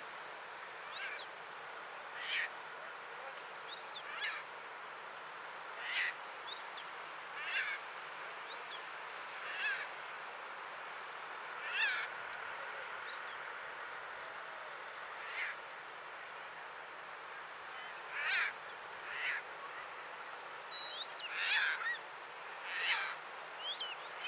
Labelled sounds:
Caspian Tern (Hydroprogne caspia)